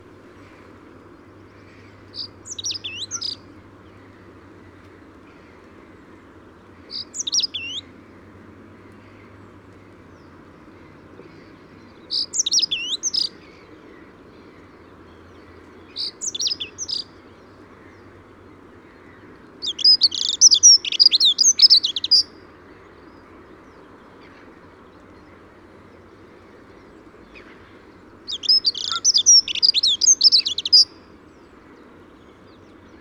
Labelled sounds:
Dunnock (Prunella modularis)
- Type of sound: call
- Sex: male
- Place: Fareham District (near Warsash), Hampshire, England, United Kingdom
- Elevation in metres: 0
- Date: 2014-04-02 07:52
- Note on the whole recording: Dunnock call ... high pass filter used ... parabolic ... a bit overmodulated